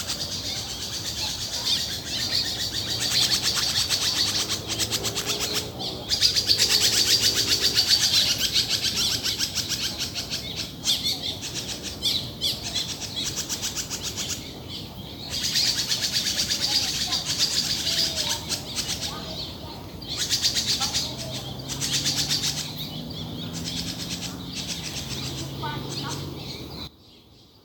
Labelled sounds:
White-gaped Honeyeater (Stomiopera unicolor)
- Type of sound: song